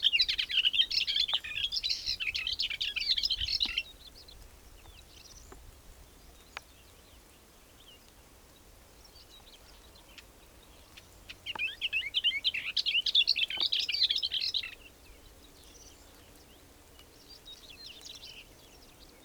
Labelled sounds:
Booted Warbler (Iduna caligata)
- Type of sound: song